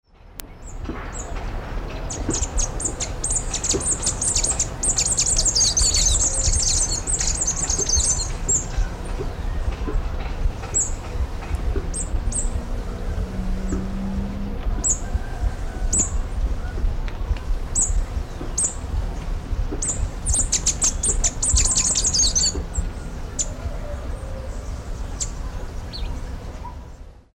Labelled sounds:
Scrub Tanager (Stilpnia vitriolina)
- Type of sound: song
- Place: PM Ecuador Pichincha: La Buena Esperanza, Tumbaco
- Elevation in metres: 2300
- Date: 1995-09-14